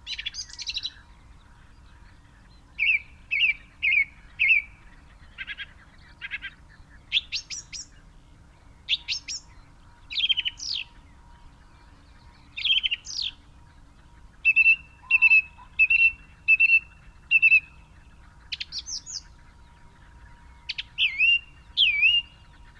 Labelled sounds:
Song Thrush (Turdus philomelos)
- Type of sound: song